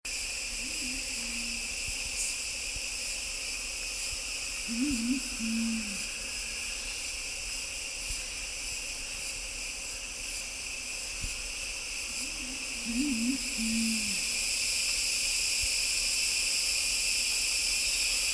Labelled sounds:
Pinon's Imperial Pigeon (Ducula pinon)
- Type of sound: song
- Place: Kokas, Kabupaten Fakfak, Papua Barat, Indonesia
- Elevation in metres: 40
- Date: 2012-08-27 09:05